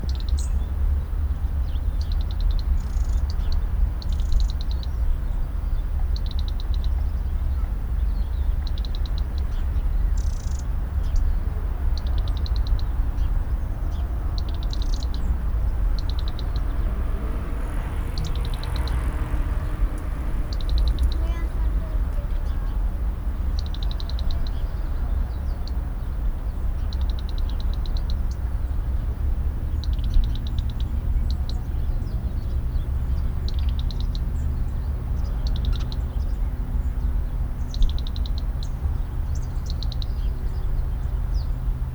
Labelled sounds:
European Robin (Erithacus rubecula)
- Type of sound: alarm call
- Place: Arco (near Linfano), Provincia di Trento, Trentino-Alto Adige, Italy
- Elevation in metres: 60
- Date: 2017-10-15 13:30
- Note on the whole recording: Hidden in a shrub, I thought to Italian sparrow, Robin or Wren